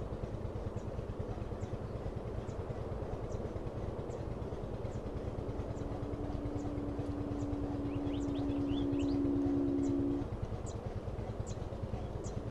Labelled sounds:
Common Buttonquail (Turnix sylvaticus)
- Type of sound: song